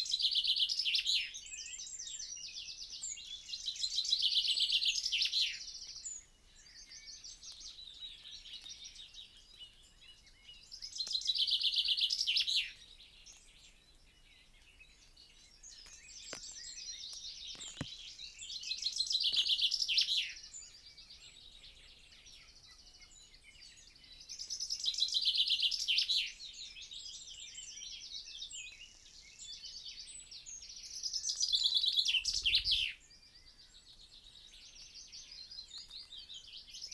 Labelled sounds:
Common Chaffinch (Fringilla coelebs)
- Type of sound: song